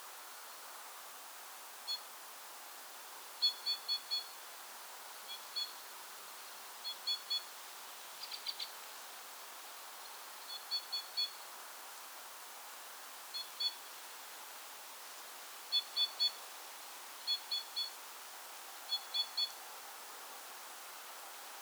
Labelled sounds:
Two-barred Crossbill (Loxia leucoptera)
- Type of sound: call